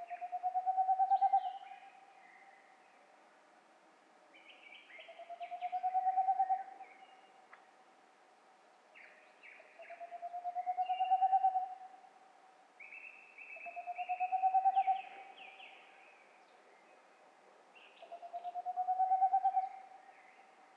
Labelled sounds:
Boreal Owl (Aegolius funereus)
- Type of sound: song